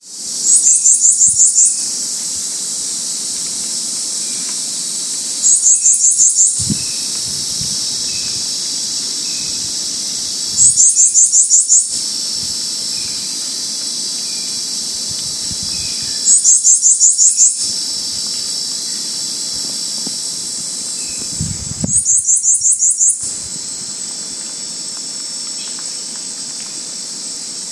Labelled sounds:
Temminck's Seedeater (Sporophila falcirostris)
- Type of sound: song
- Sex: male
- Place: Estação Experimental Lemos Maia, Una, Bahia state, Brazil
- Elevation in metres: 70
- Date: 2014-01-28 09:00
- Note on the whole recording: male singing after playback